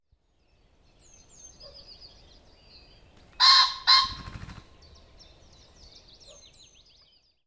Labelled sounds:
Common Pheasant (Phasianus colchicus)
- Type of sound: song
- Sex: male
- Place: Polanica-Zdrój, kłodzki, Województwo dolnośląskie, Poland
- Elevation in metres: 380
- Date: 2019-05-01 06:03
- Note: Countryside, ZOOM H1n